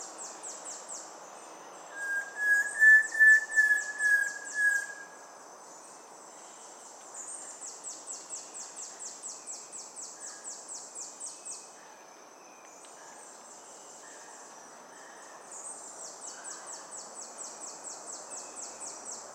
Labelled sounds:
Streak-chested Antpitta (Hylopezus perspicillatus)
- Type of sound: song
- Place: Tárcoles (near Tarcoles), Garabito, Puntarenas Province, Costa Rica
- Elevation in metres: 30
- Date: 2024-01-07 07:00